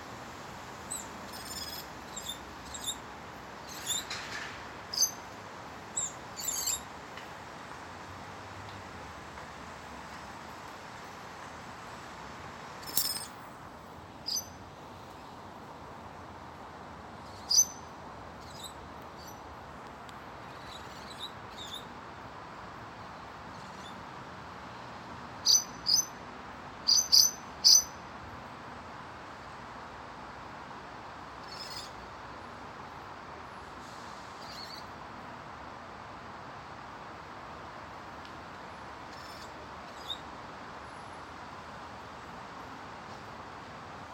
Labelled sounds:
Musk Lorikeet (Glossopsitta concinna)
- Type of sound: call